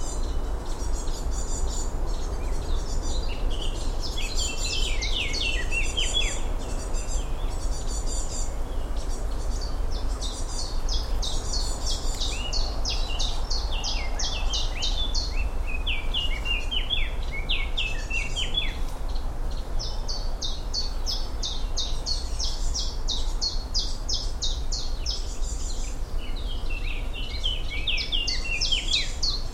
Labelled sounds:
Common Chiffchaff (Phylloscopus collybita)